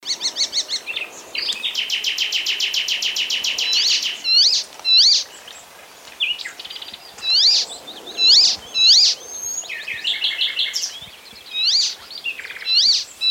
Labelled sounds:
Icterine Warbler (Hippolais icterina)
- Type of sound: song
- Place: Castricum, Castricum, Noord-Holland, Netherlands
- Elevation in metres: 10
- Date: 2019-05-29 10:00